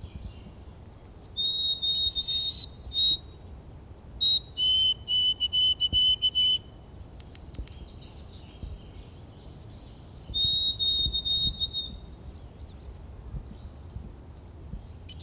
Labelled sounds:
White-throated Sparrow (Zonotrichia albicollis)
- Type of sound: song